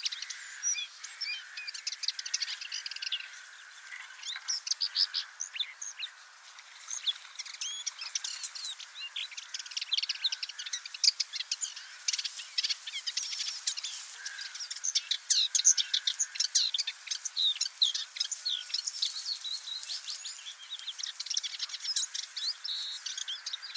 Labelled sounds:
Subalpine Warbler (Sylvia cantillans)